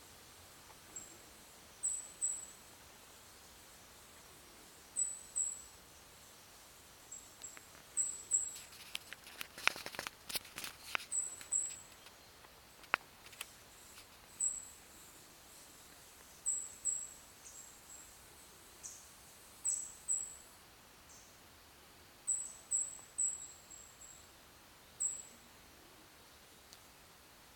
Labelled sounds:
Snowy-browed Flycatcher (Ficedula hyperythra)
- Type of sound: call